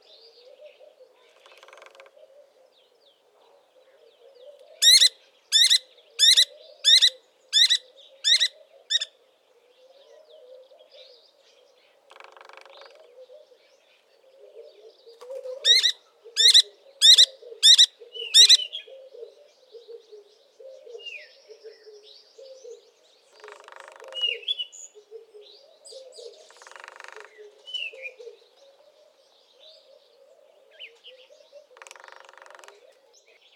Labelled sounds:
Olive Woodpecker (Dendropicos griseocephalus)